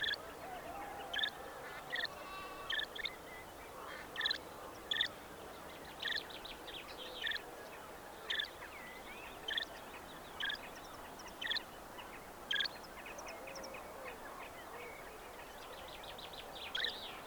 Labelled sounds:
Great Grey Shrike (Lanius excubitor)